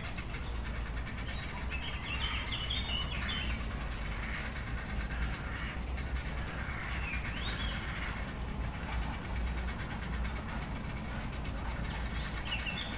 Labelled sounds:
Grey Heron (Ardea cinerea)